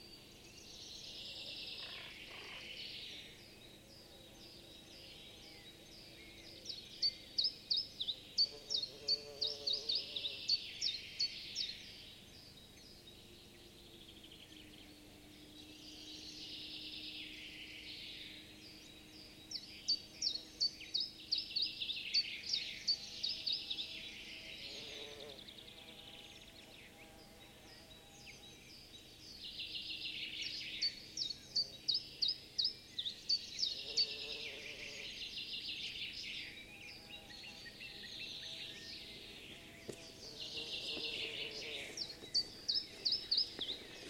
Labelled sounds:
Common Chiffchaff (Phylloscopus collybita)
- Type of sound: song